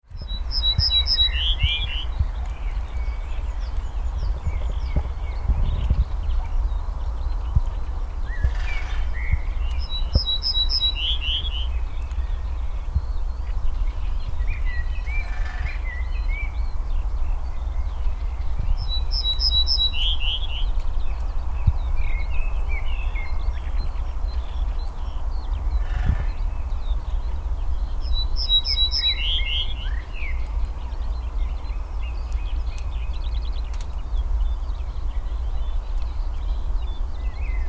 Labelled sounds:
Ortolan Bunting (Emberiza hortulana)
- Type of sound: song
- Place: Tuusula, Ristikytö, Finland
- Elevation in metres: 50
- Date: 2013-05-12 20:00